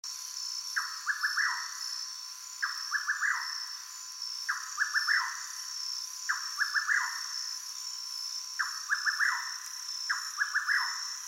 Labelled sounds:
Rufous Nightjar (Antrostomus rufus)
- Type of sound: song
- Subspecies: rufus
- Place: Bagre, State of Pará, Brazil
- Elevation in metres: 20
- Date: 2015-07-01 05:30
- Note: In a campina (natural grassfield in Amazonia). Recording filtered